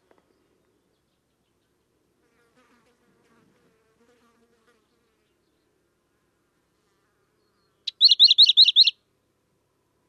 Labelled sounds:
Sulphur-bellied Warbler (Phylloscopus griseolus)
- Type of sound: song